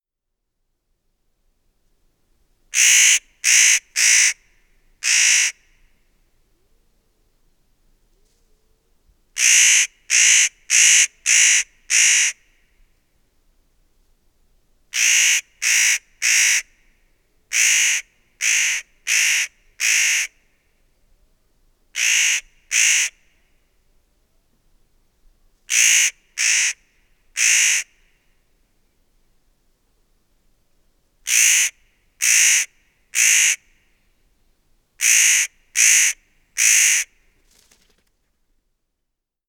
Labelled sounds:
Spotted Nutcracker (Nucifraga caryocatactes)
- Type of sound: call, song
- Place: Levanger, Nord-Trøndelag, Norway
- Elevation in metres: 280
- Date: 2015-07-22 07:00